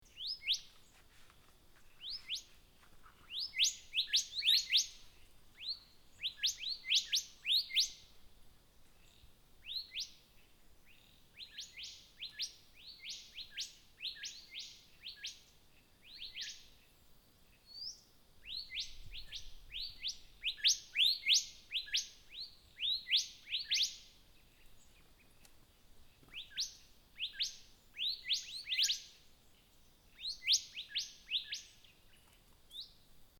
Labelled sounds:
Australian Golden Whistler (Pachycephala pectoralis)
- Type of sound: call, song
- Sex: male
- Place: Glenorie, New South Wales, Australia
- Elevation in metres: 0
- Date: 2013-04-14 13:30
- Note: Unedited recording of a pair of male Australian Golden Whistlers singing in a grove of tall wattles (Acacia parramattensis) at the base of 120m high sandstone terraced hills supporting native corymbia, angophora, syncarpia forest with complex heath understorey bordering melaleuca lined wetland. The pair of vibrant males flew energetically between trees, landing and singing, flitting between high branches, then back and forth between trees again , while staying in relatively close proximity to each other. No females were seen in proximity. The pair sang persistently and 'over' each other ie there was no apparent 'call and response' relationship. The performance continued within a 50 meter radius for approximately 20 minutes. Bright sunshine, no wind, approximately 20 degrees celsius. Similar performances with two and more males were observed at other locations on the undeveloped bushland property (a wildlife reserve) over days before and after this recording